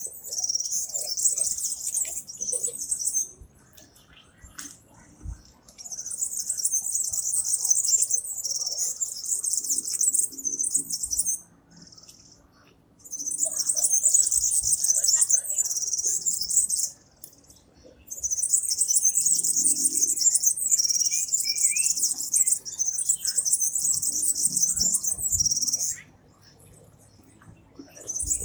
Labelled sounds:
European Serin (Serinus serinus)
- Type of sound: song
- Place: Pompei, Città Metropolitana di Napoli, Campania, Italy
- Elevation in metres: 20
- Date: 2017-06-04 15:00